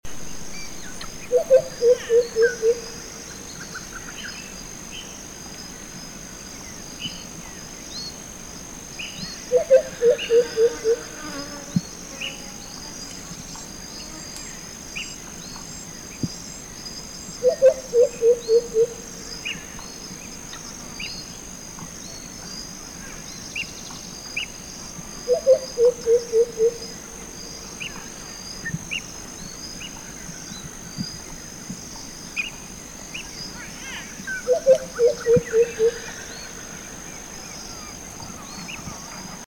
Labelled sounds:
Blue-headed Coucal (Centropus monachus)
- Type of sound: song
- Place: Gamba area, Gabon